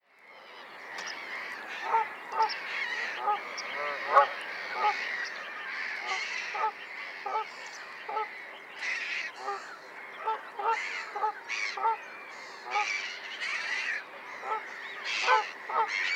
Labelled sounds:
Canada Goose (Branta canadensis)
- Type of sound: call
- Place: Chelmsford, Essex, England, United Kingdom
- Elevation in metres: 60
- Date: 2019-02-24 07:00
- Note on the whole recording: Recorded on the water of Hanningfield Reservoir. Some birds can be heard taking to the wing and flying away. There were several groups of the birds and varying distance from the recordist. There are a number of other species; black-headed gulls, pied wagtail, mallard, common pheasant, song thrush and Eurasian coot. High pass filter applied